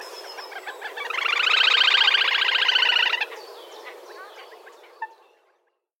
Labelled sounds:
Little Grebe (Tachybaptus ruficollis)
- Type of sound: song
- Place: Gampelen, Erlach, Bern, Switzerland
- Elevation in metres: 440
- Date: 2016-03-26 09:30